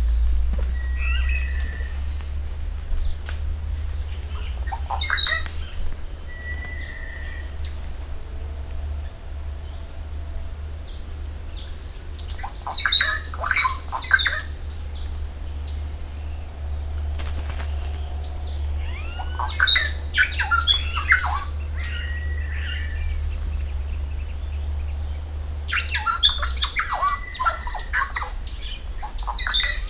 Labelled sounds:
Yellow-rumped Cacique (Cacicus cela)
- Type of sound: song